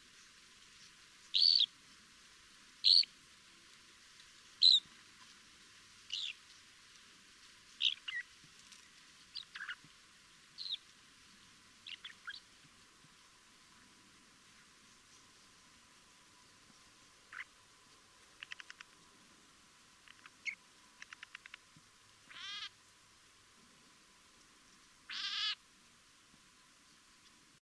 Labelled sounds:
Great Grey Shrike (Lanius excubitor)
- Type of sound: song